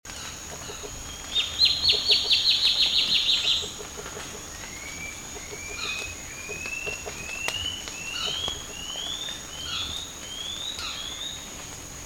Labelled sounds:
Black-chinned Antbird (Hypocnemoides melanopogon)